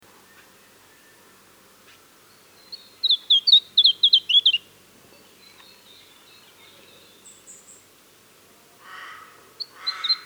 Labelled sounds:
Flame Robin (Petroica phoenicea)
- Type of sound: song
- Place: Wellington Park, Hobart City Council, Tasmania, Australia
- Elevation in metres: 750
- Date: 2019-09-28 08:30